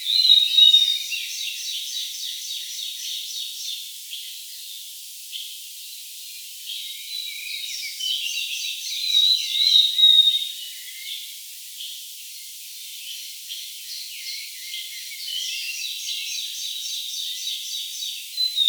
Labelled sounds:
Swynnerton's Robin (Swynnertonia swynnertoni)
- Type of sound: song